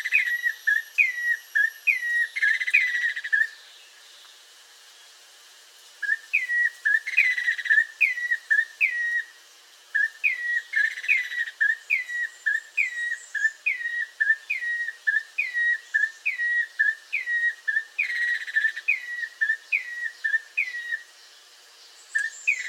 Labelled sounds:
Rufous-tailed Tailorbird (Orthotomus sericeus)